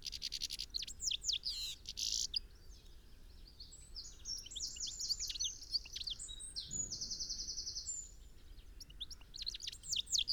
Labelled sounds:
European Goldfinch (Carduelis carduelis)